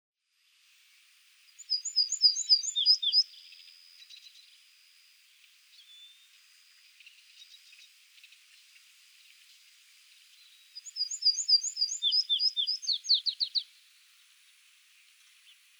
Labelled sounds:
Morelet's Seedeater (Sporophila morelleti)
- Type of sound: song
- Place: park by library, Zapata, Texas, United States
- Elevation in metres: 110
- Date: 2012-04-10 15:13